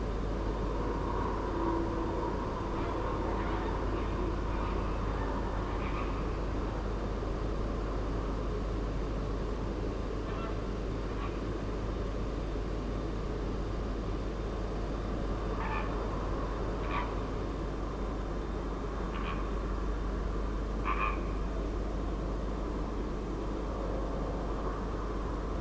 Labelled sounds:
Greater Flamingo (Phoenicopterus roseus)
- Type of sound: nocturnal flight call
- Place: Plaça Vila VNG - Catalunya, Spain
- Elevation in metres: 20
- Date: 2021-04-15 04:19